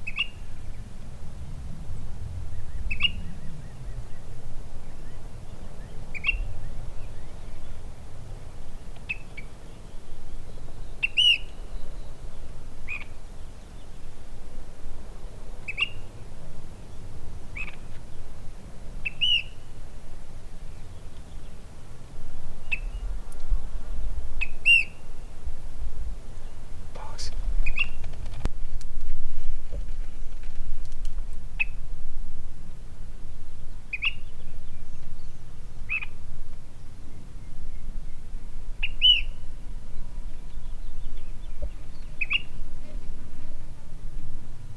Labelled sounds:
Ash-throated Flycatcher (Myiarchus cinerascens)
- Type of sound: song